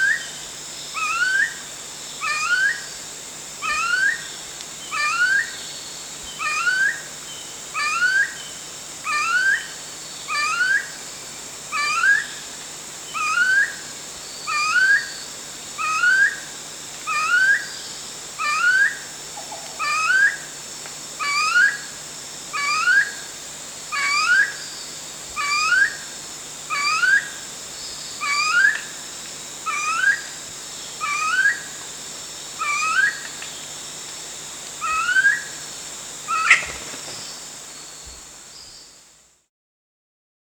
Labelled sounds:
Rufous-collared Kingfisher (Actenoides concretus)
- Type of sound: song